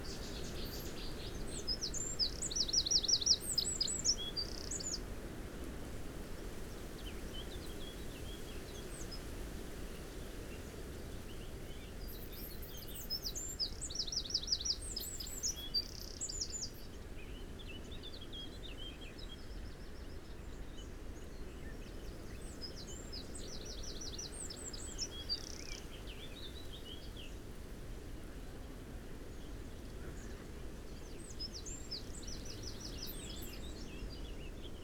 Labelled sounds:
Eurasian Wren (Troglodytes troglodytes)
- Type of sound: song
- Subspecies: troglodytes
- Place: Mendip District(near Meare), Somerset, England, United Kingdom
- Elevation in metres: 0
- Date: 2019-04-28 10:51